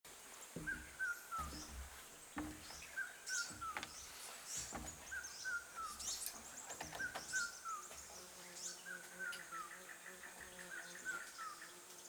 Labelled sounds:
Red-chested Cuckoo (Cuculus solitarius)
- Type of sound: call, song
- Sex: male
- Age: adult
- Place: Lobeke National park, Petite Savana, platform, Cameroon
- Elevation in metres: 420
- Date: 2019-03-14 10:30
- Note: Males heard near the platform calling from forest interior, sure. I think from canopy